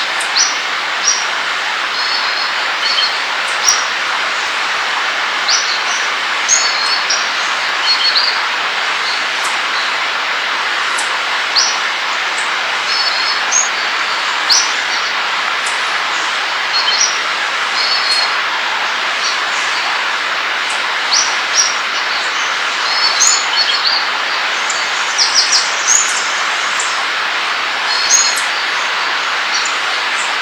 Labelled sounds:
Orange-bellied Euphonia (Euphonia xanthogaster)
- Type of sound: call